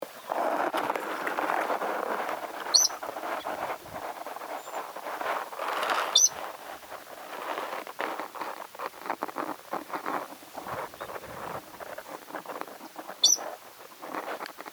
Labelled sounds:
Plumbeous Rail (Pardirallus sanguinolentus)
- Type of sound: alarm call, call
- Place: Puesto de los Cisnes, Lago Buenos Aires, Santa Cruz, Argentina
- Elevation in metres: 360
- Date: 2018-01-01 11:00
- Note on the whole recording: Calling apparently in response to Austral Rail playback. About 30ft away in tall marsh grasses